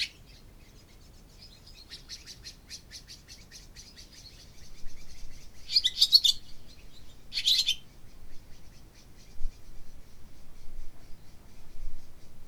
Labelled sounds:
Barn Swallow (Hirundo rustica)
- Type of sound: call